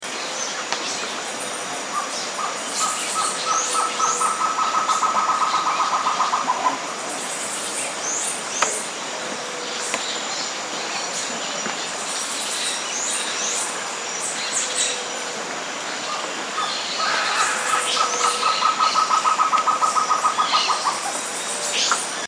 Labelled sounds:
Baird's Trogon (Trogon bairdii)
- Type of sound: song
- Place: Bosque del Rio Tigre Lodge, Osa Peninsula., Costa Rica
- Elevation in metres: 130
- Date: 2012-08-17 06:00